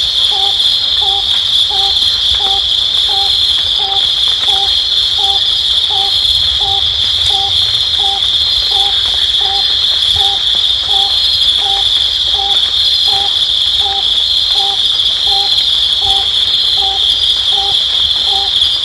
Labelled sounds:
Makira Owl (Athene roseoaxillaris)
- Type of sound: song